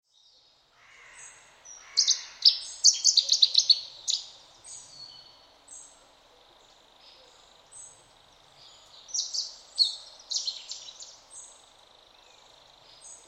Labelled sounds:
Cetti's Warbler (Cettia cetti)
- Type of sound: song
- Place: Sisalde, Ames, A Coruña, Galicia, Spain
- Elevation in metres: 30
- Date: 2022-10-09 11:00